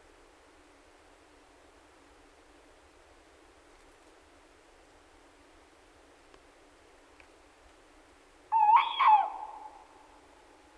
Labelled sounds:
Tawny Owl (Strix aluco)
- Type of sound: song